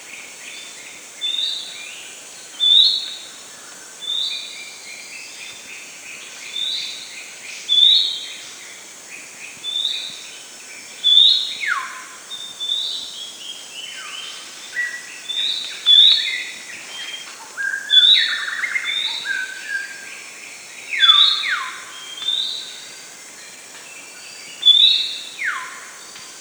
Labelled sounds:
Malayan Black-capped Babbler (Pellorneum nigrocapitatum)
- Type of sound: song
- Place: Jerantut District (near Kuala Tahan), Pahang, Malaysia
- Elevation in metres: 90
- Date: 1984-04-27 11:00
- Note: Two on forest floor in level primary forest near Tabing Hide